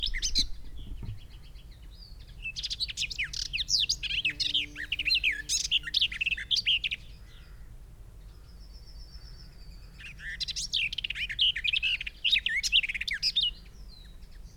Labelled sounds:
Garden Warbler (Sylvia borin)
- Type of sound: song
- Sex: male
- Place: Ryedale District (near Helperthorpe), North Yorkshire, England, United Kingdom
- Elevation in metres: 80
- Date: 2013-05-20 06:41